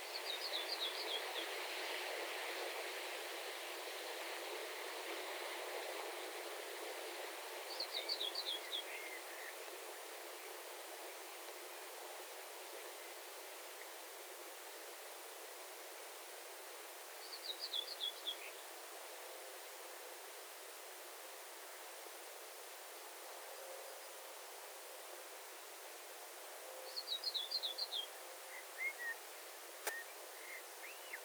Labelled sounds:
Common Whitethroat (Curruca communis)